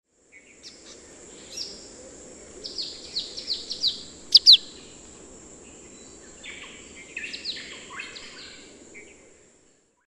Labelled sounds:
Polynesian Triller (Lalage maculosa)
- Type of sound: call
- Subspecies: maculosa
- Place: Upolu, Vailima, Villa Vailima, Western Samoa
- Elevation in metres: 190
- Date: 2012-07-13 14:55
- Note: Bird calling from mid strata of secondary forest